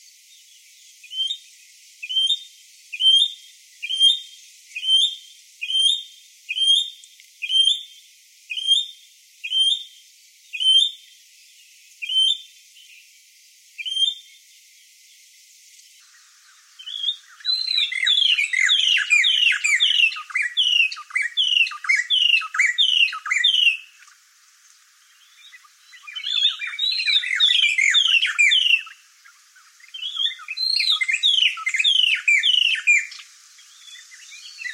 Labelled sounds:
White-browed Robin-Chat (Cossypha heuglini)
- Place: Paraa, Murchinson Falls National Park, NW Uganda, Uganda
- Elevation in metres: 800
- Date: 2011-07-06 17:24